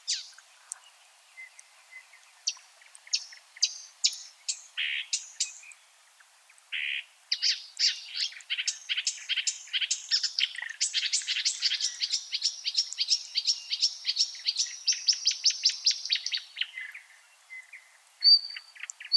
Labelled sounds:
Marsh Warbler (Acrocephalus palustris)
- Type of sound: song